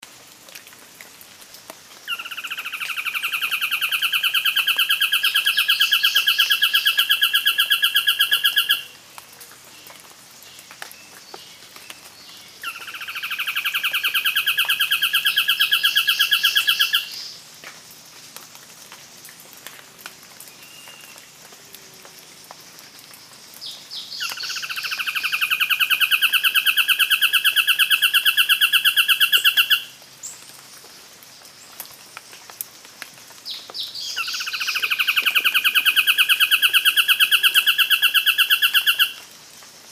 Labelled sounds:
Narino Tapaculo (Scytalopus vicinior)
- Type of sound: song
- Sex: male
- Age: adult
- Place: Mindo, Pichincha, Ecuador
- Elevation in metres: 2050
- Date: 2020-03-09 08:30